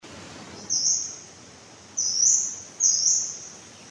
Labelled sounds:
Ochre-lored Flatbill (Tolmomyias flaviventris)
- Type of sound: song
- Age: adult
- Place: Coqueiro Seco, Alagoas, Brazil
- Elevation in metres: 20
- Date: 2020-09-16 07:00